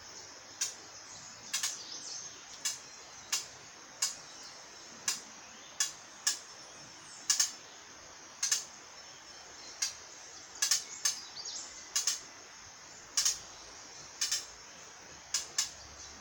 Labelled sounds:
Rufous-and-white Wren (Thryophilus rufalbus)
- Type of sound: call